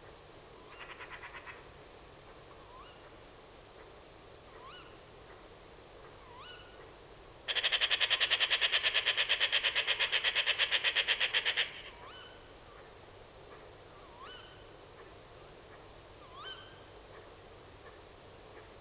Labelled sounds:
Eurasian Magpie (Pica pica)
- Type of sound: alarm call